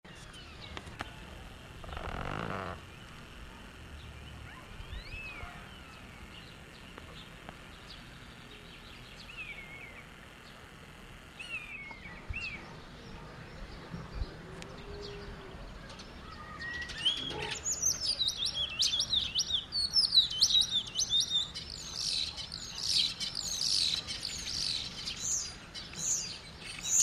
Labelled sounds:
Common Starling (Sturnus vulgaris)
- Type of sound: song
- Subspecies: vulgaris
- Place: Toky, Pidvolochys'kyi district, Ternopil's'ka oblast, Ukraine
- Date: 2014-06-01